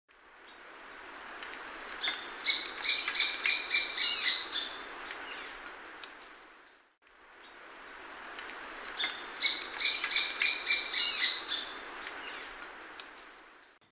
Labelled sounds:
Uniform Treehunter (Thripadectes ignobilis)
- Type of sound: song
- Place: Esmeraldas: Río Negro Chico, S of Alto Tambo, Ecuador
- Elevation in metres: 1100